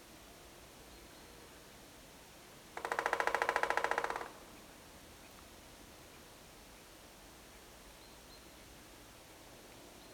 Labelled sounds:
Eurasian Three-toed Woodpecker (Picoides tridactylus)
- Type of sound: drumming